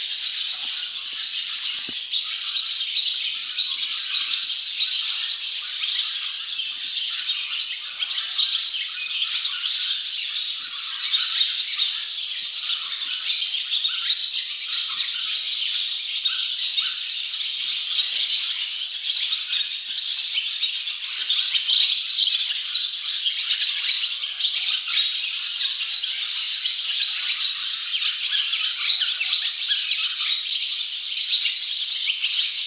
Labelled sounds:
Barn Swallow (Hirundo rustica)
- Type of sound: dawn song, song
- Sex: female, male
- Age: adult
- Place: Hagenheim, Hagerstall, Lanber/Lech, Oberbayern, Bayern, Germany
- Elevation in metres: 650
- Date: 2023-06-21 04:51
- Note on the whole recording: in an abandoned cowshed where only chickens are kept, the awaking swallows sing their dawn chorus together. More than 20 pairs are breeding here every year